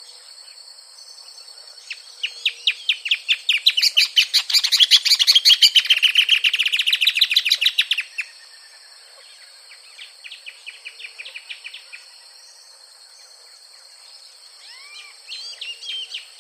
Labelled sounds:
Band-tailed Hornero (Furnarius figulus)